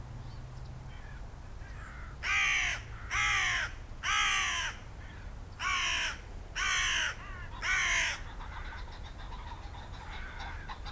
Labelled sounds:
Carrion Crow (Corvus corone)
- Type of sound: call, flight call
- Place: Ryedale District (near West Lutton), North Yorkshire, England, United Kingdom
- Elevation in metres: 100
- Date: 2016-12-09 08:01
- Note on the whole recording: Crow calls ... not filtered ... open lavalier mics clipped to bush ... background noise ... time edited